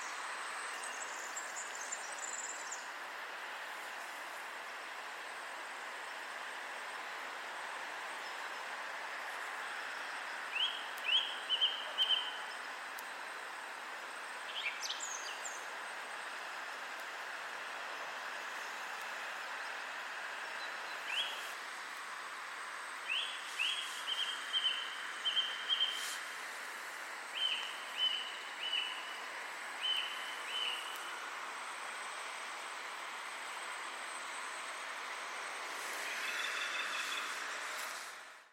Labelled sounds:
Song Thrush (Turdus philomelos)
- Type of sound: song